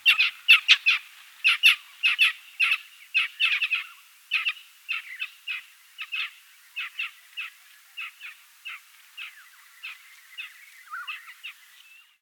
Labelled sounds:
Eastern Bluebonnet (Northiella haematogaster)
- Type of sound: call, flight call
- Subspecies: haematogaster
- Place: Euabalong, Cobar Shire Council, New South Wales, Australia
- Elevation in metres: 180
- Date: 2017-09-12 06:40
- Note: Flight calls of a small flock